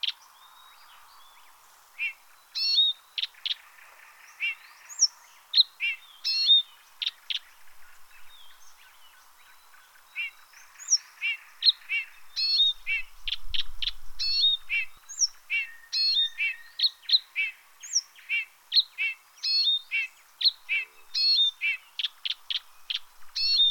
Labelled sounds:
Blyth's Reed Warbler (Acrocephalus dumetorum)